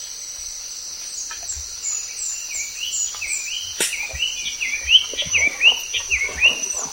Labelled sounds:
Black-and-white Triller (Lalage melanoleuca)
- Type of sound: call, song
- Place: PICOP, Bislig, Mindanao, Philippines
- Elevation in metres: 160
- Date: 2015-01-23 08:00